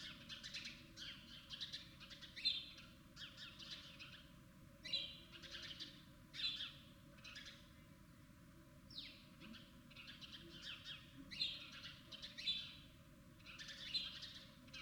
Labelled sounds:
House Sparrow (Passer domesticus)